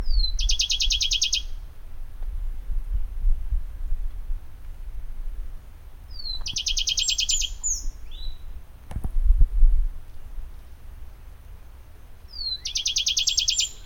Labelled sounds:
Cinnamon Bracken Warbler (Bradypterus cinnamomeus)
- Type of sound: song
- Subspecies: cinnamomeus
- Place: Castle Lodge Mount Kenya, Kenya
- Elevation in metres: 2055
- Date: 2023-04-02 15:30